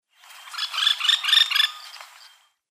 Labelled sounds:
African Grey Woodpecker (Dendropicos goertae)
- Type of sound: call
- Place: Kerio Valley, Kenya
- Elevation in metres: 1125
- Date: 2012-03-01 17:10
- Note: ID not 100%. Could possibly be D. spodocephalus